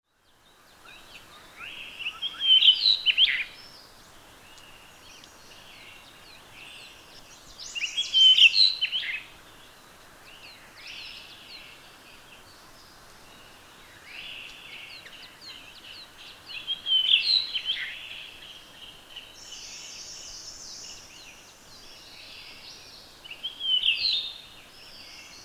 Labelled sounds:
Chestnut-bellied Rock Thrush (Monticola rufiventris)
- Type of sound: song
- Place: Sau Kharak, Uttarakhand, India
- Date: 2019-04-22 5:37